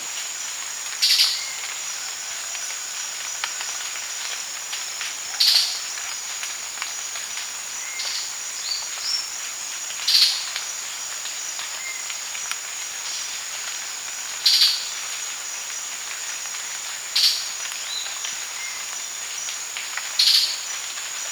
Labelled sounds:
Spectacled Spiderhunter (Arachnothera flavigaster)
- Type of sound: call
- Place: Sandakan District (near Sandakan), Bahagian Sandakan, Sabah, Malaysia
- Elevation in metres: 10
- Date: 1982-12-06 07:15
- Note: One bird perched, at edge of secondary forest, dripping after rain